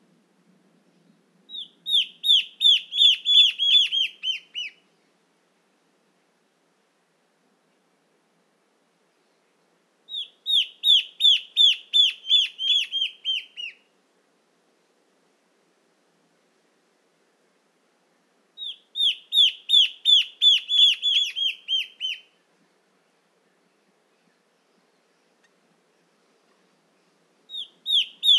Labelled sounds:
Slender Antbird (Rhopornis ardesiacus)
- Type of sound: song